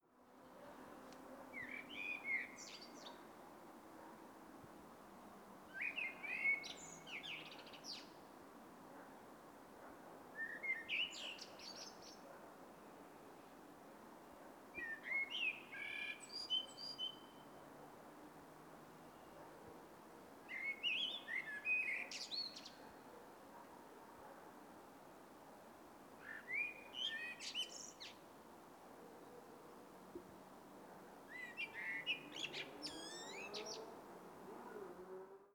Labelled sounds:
Common Blackbird (Turdus merula)
- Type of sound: song
- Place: Warszawa, Warszawa, mazowieckie, Poland
- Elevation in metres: 80
- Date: 2020-03-17 18:00